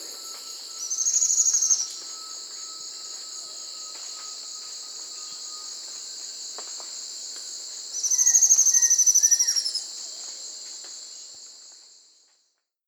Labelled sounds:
Rufous-backed Stipplethroat (Epinecrophylla haematonota)
- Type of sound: song
- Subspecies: haematonota
- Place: Reserva Natural Palmarí, Rio Javarí, AM, Brazil
- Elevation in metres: 80
- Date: 2019-01-19 10:30